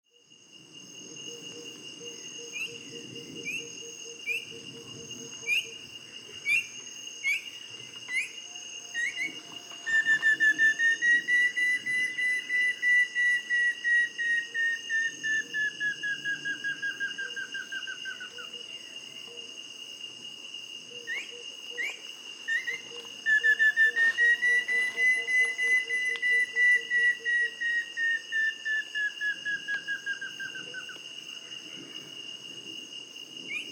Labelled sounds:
Chocolate-backed Kingfisher (Halcyon badia)
- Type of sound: song
- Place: Kakum NP (Abrufo Forest), Ghana
- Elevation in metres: 170
- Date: 2017-11-05 16:25